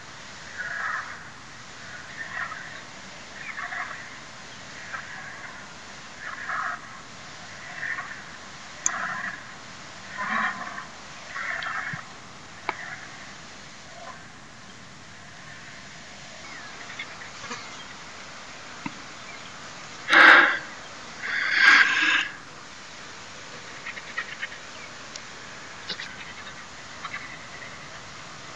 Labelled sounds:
Cape Vulture (Gyps coprotheres)
- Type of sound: call
- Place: Msikaba Gorge 31°18'6.80"S 29°55'36.88"E, South Africa
- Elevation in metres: 1400
- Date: 2017-05-11 12:00
- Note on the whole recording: Adults in breeding colony. Afrikaans name: Kransaasvoël